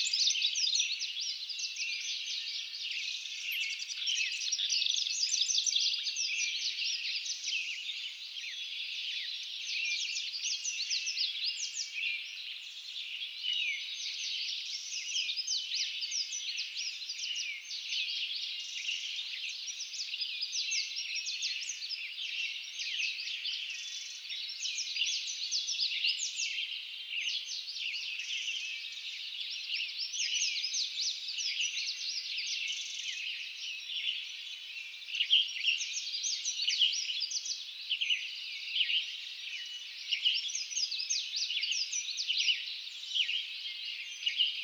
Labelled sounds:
Red-faced Warbler (Cardellina rubrifrons)
- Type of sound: dawn song